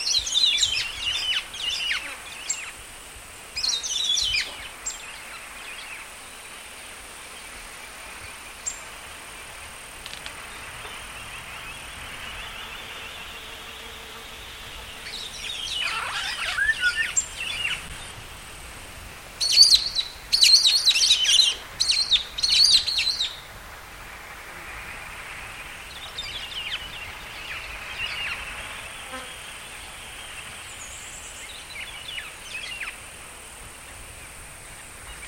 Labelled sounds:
Moluccan Cuckooshrike (Coracina atriceps)
- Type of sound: call